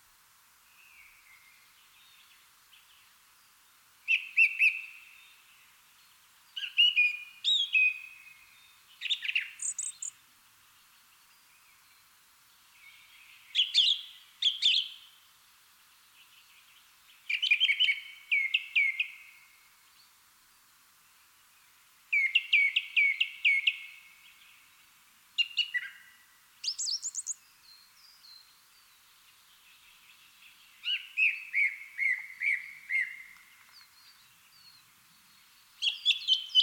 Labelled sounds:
Song Thrush (Turdus philomelos)
- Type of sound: song